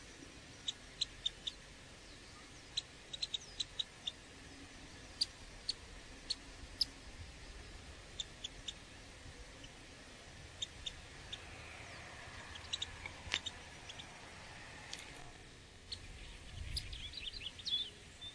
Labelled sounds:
White-bellied Tyrannulet (Serpophaga munda)